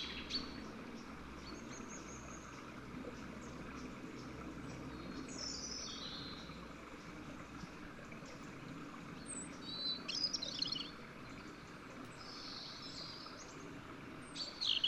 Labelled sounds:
European Robin (Erithacus rubecula)
- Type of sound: song